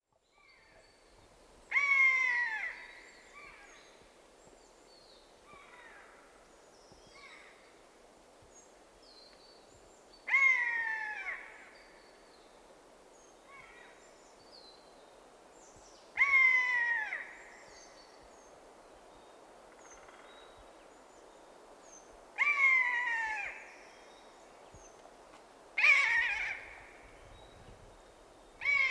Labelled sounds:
Common Buzzard (Buteo buteo)
- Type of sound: alarm call, flight call
- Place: Iia, Saarde Parish, Viljandi maakond, Estonia
- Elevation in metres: 50
- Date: 2020-03-24 08:00
- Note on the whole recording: Alarming bird overhead